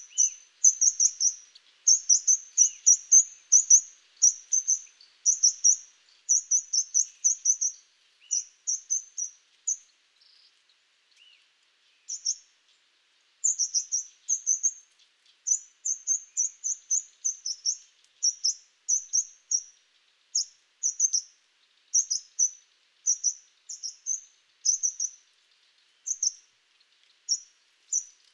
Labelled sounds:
Thorn-tailed Rayadito (Aphrastura spinicauda)
- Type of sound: call